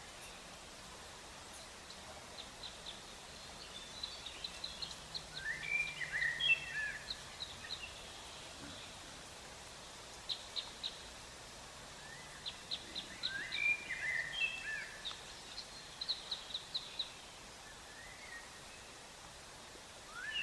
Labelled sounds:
Red Crossbill (Loxia curvirostra)